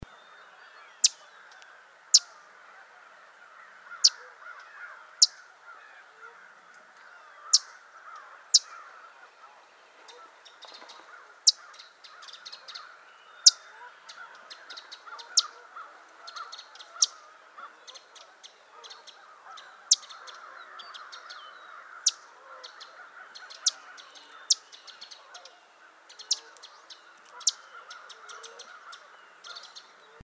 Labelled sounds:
Sedge Wren (Cistothorus stellaris)
- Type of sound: call
- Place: Oxford, Lafayette County, Mississippi, United States
- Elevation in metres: 90
- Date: 2015-11-19 08:30
- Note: Natural vocalization. Calling from the edge of the mown path and moving around in 1m tall grass, frequently coming out in the open. Distance from microphone ~8m. Habitat State waterfowl refuge along the margins of USACE flood control reservoir. Strip along the lake margins ~1km wide of moist soil grassland with mix of forbs, native warm season grasses (Andropogon, Schyzachyrium, Eragrostis, Aristida, etc.), and some sparse woody vegetation (Cephalanthus, Quercus saplings, etc.) bounded by oak hickory forest and, in places, pine plantation. Three or four shallow waterfowl impoundments partially flooded in the winter. Editing Adobe Audition. Butterworth high-pass filter, cutoff 700 Hz, order 3 Equipment Fostex FR-2 digital recorder with Sennheiser microphone and Telinga pro 22" parabolic reflector